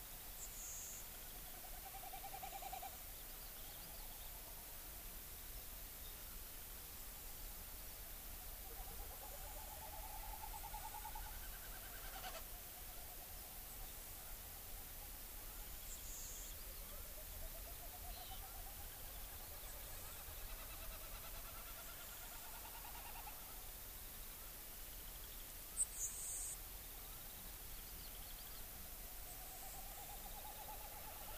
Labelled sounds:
LeConte's Sparrow (Ammospiza leconteii)
- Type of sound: song